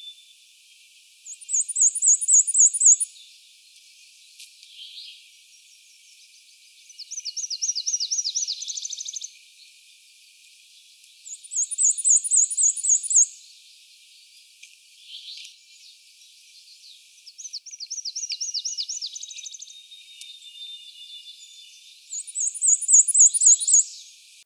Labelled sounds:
Black-and-white Warbler (Mniotilta varia)
- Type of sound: song